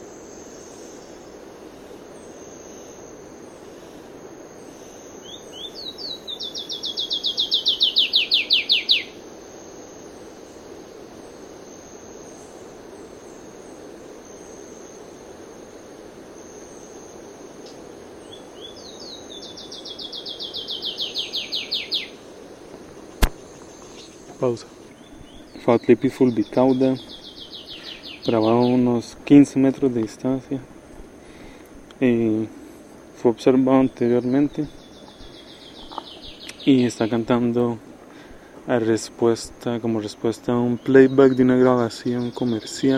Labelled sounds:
Buff-rumped Warbler (Myiothlypis fulvicauda)